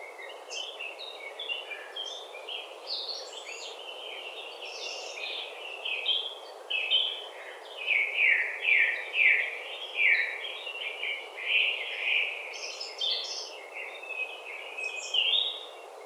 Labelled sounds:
Song Thrush (Turdus philomelos)
- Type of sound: song